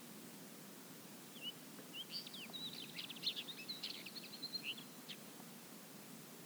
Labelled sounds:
Alpine Accentor (Prunella collaris)
- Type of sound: song
- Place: Cervières, France
- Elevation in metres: 2500
- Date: 2023-06-21 07:30